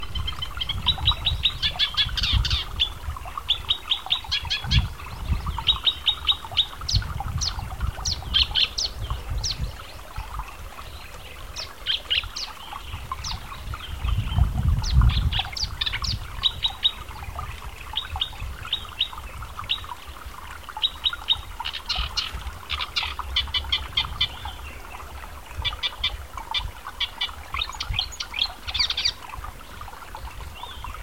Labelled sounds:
African Reed Warbler (Acrocephalus baeticatus)
- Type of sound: song
- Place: Port Alfred, Western District, Eastern Cape, South Africa
- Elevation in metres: 420
- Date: 2014-10-20 02:30
- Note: No modification of the call. Recorded along a little stream with bushes around. The bird was in an Acacia Karoo tree